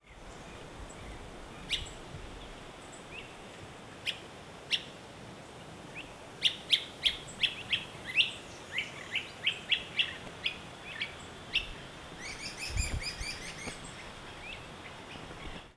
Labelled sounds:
Great Crested Flycatcher (Myiarchus crinitus)
- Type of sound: call, song
- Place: Jekyll Island North, United States
- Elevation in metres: 10
- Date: 2010-05-29 16:30